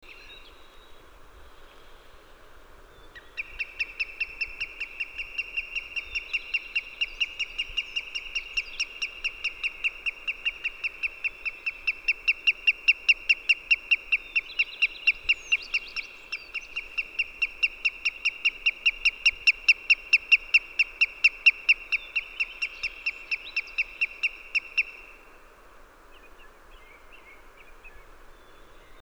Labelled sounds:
Common Greenshank (Tringa nebularia)
- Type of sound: alarm call, drumming
- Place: Inari, Pohjois-Lappi, Lapland, Finland
- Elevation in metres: 130
- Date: 2004-06-15